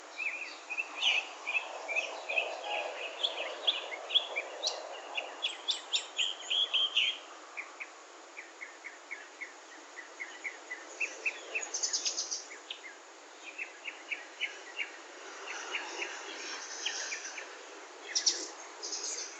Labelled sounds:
Northern Mockingbird (Mimus polyglottos)
- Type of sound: song
- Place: Finca San Juan, Mayabeque, Cuba
- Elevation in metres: 100
- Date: 2019-09-25 09:23